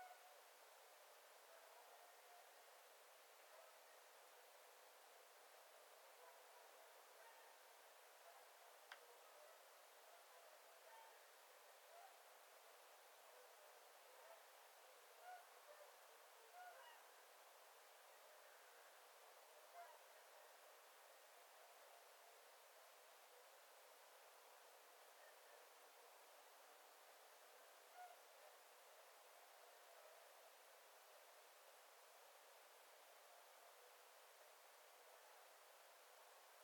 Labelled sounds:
Whooper Swan (Cygnus cygnus)